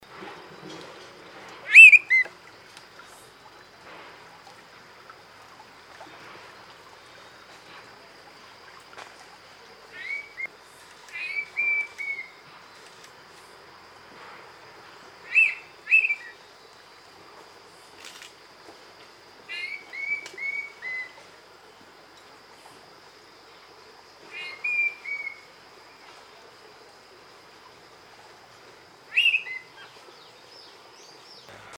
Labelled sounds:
Araripe Manakin (Antilophia bokermanni)
- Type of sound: call
- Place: Barbalha, CE. Arajara Park, Brazil
- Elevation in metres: 725
- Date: 2001-11-13 15:22
- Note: Immature males, after playback